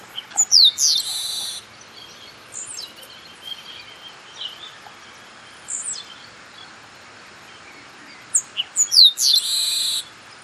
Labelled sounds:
Chestnut-capped Blackbird (Chrysomus ruficapillus)
- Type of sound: song
- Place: Setor Samambaia, mata seca, perto da UFG-Agronomia, Goiânia-Goiás, Brazil
- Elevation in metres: 750
- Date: 2021-12-08 7:01